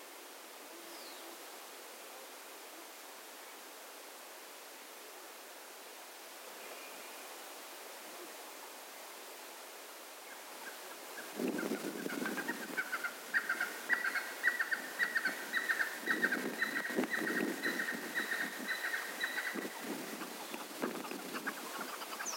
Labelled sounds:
Philby's Partridge (Alectoris philbyi)
- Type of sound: call